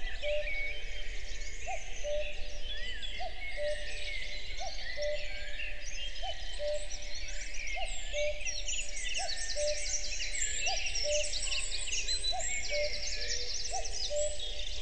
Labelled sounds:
Common Cuckoo (Cuculus canorus)
- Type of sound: song